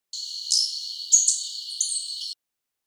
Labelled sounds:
Lazuline Sabrewing (Campylopterus falcatus)
- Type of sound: song
- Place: Parque Chicaque, Cundinamarca, Colombia
- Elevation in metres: 2100
- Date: 2009-05-30 10:00